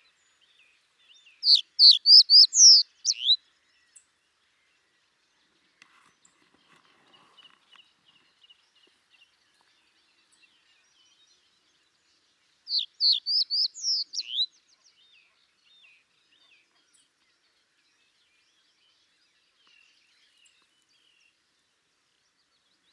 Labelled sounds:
Common Reed Bunting (Emberiza schoeniclus)
- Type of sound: song